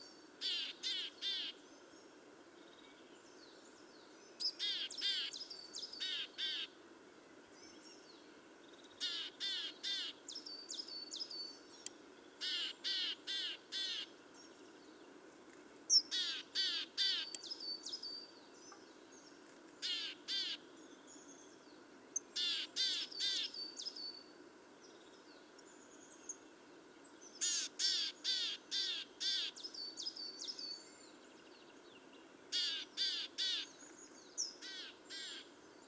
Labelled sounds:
Willow Tit (Poecile montanus)
- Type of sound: call